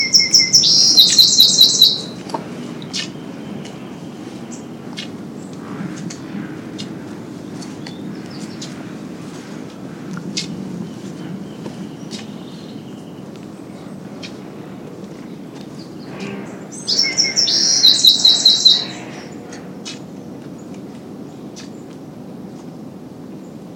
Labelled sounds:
Bewick's Wren (Thryomanes bewickii)
- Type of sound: song
- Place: Montana de Oro State Park, California, United States
- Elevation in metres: 20
- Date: 2017-09-10 16:00